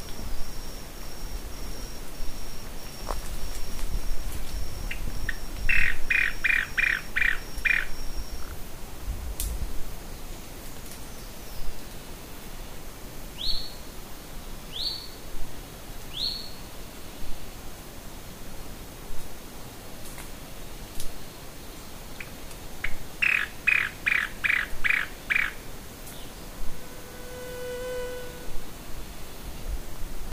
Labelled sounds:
Ochre-faced Tody-Flycatcher (Poecilotriccus plumbeiceps)
- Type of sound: song